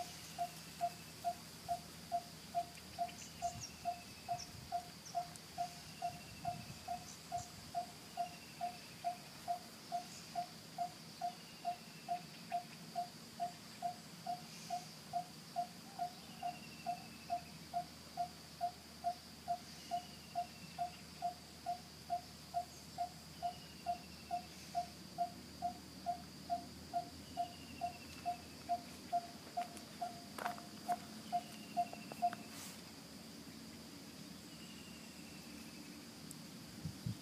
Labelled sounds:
Coppersmith Barbet (Psilopogon haemacephalus)
- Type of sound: song